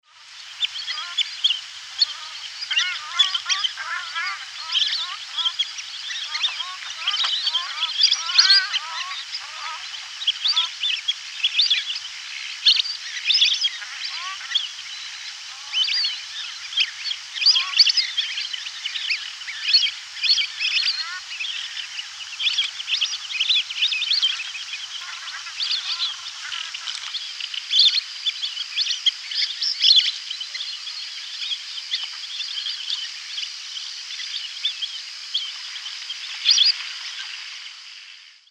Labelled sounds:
Lesser Whistling Duck (Dendrocygna javanica)
- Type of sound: song
- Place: Inle Lake, Myanmar
- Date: 2006-12-25